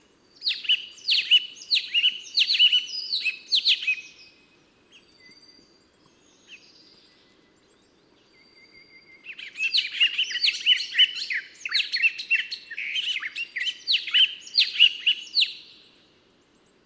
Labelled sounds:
Bronzed Drongo (Dicrurus aeneus)
- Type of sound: song
- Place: Nanheng, Taiwan
- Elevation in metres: 1500
- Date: 2021-02-25 09:00